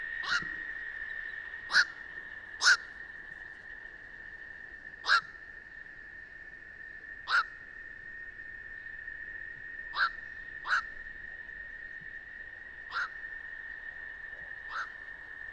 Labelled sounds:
Black-crowned Night Heron (Nycticorax nycticorax)
- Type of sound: flight call
- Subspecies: hoactli
- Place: Oaxaca, San Augustin Etla, terreno de Golf, Mexico
- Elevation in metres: 1700
- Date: 2020-04-20 20:00